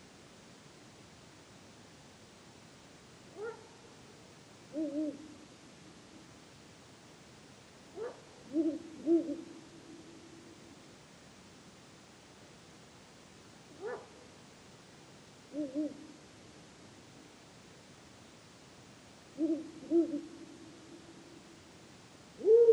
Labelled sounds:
Ural Owl (Strix uralensis)
- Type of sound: song